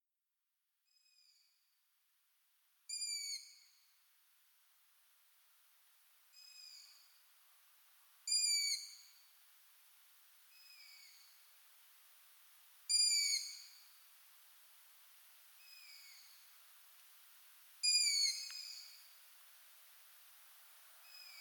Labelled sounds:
Long-eared Owl (Asio otus)
- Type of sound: begging call
- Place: Bielefeld, Detmold, Nordrhein-Westfalen, Germany
- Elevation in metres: 110
- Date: 2020-06-17 23:00